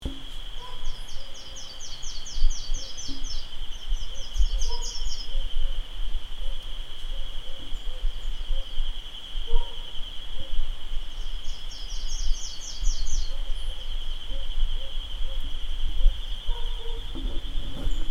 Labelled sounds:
Slate-throated Whitestart (Myioborus miniatus)
- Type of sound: song
- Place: Andes, Heliconia, Antioquia, Colombia
- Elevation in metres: 1900
- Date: 2017-07-02 07:00
- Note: Same pair as XC494291, but 4 minutes later